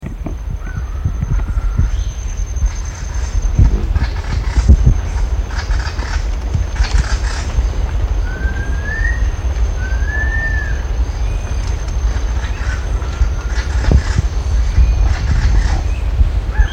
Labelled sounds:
Black-crowned Antshrike (Thamnophilus atrinucha)
- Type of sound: song
- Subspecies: atrinucha
- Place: Esmeraldas: Mache-Chindul Hills: Estación Biológica Jatun Sacha Bilsa, Ecuador
- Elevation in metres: 550
- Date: 1999-10-20 09:00